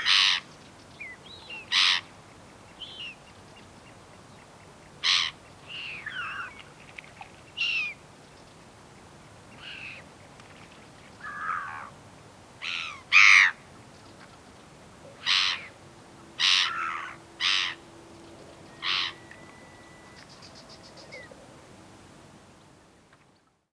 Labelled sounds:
Black-headed Gull (Chroicocephalus ridibundus)
- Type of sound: call